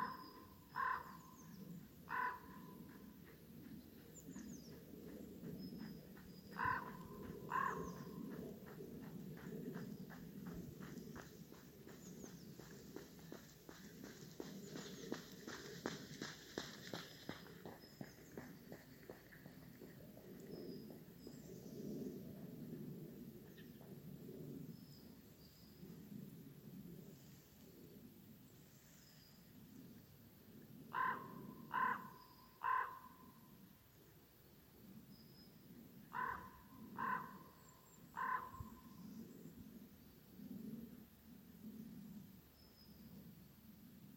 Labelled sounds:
Northern Raven (Corvus corax)
- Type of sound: call